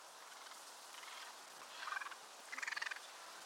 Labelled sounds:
Great Egret (Ardea alba)
- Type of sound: flight call
- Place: Saint-Nazaire, Pyrénées-Orientales, Occitanie, France
- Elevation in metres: 0
- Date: 2021-03-31 17:30